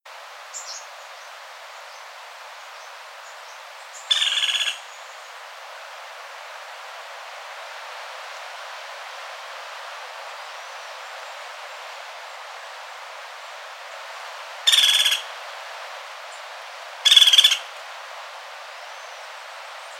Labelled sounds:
Crimson-mantled Woodpecker (Colaptes rivolii)
- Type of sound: alarm call
- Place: Cajamarca, Tolima, Colombia
- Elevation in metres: 2550
- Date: 2013-03-22 09:30
- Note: Ref OHM353. Un individuo observado en borde de bosque emitiendo llamados de alarma